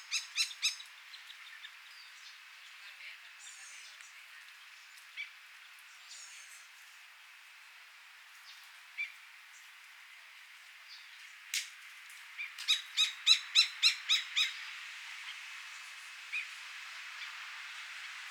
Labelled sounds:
Gila Woodpecker (Melanerpes uropygialis)
- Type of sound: call